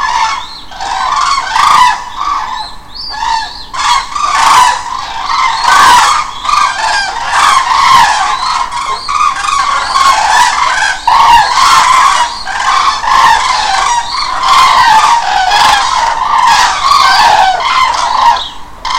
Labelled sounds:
Common Crane (Grus grus)